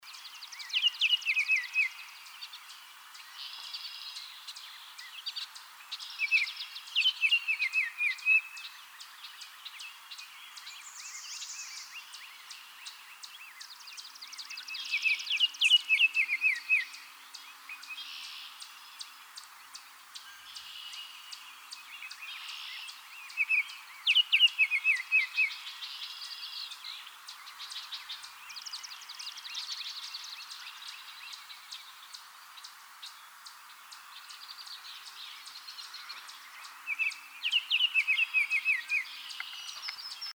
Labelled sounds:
Baltimore Oriole (Icterus galbula)
- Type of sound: song
- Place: Paint Creek Trail--Gunn to Adams, Oakland County, Michigan, United States
- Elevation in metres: 260
- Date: 2016-04-28